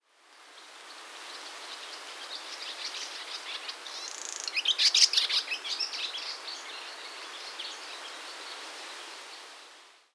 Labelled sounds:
Barn Swallow (Hirundo rustica)
- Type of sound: flight call, song
- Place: Żwaków Rogatki (near Tychy), Tychy, śląskie, Poland
- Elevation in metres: 240
- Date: 2019-07-09 19:36
- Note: Meadow at the edge of the forest, high pass filter 1300 Hz 6 dB, ZOOM H1